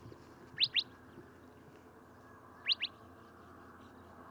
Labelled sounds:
Curve-billed Thrasher (Toxostoma curvirostre)
- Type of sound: call
- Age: adult
- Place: Kansas Settlement S of E Robbs Rd, United States
- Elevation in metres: 1200
- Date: 2023-10-10 17:09
- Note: iin response to playback; south of E Robbs Road on Kansas Settlement (N of Arzberger); two two-note calls like eastern celsum; went silent quickly and could not be encouraged again; seen eventually, big white tail tips, fresh plumage, did not see wingbars